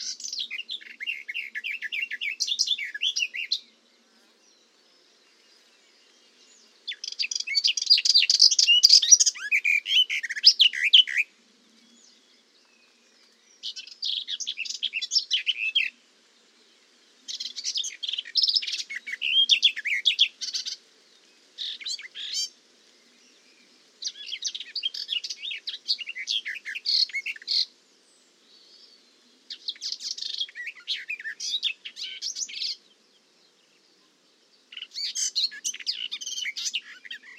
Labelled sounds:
Garden Warbler (Sylvia borin)
- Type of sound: song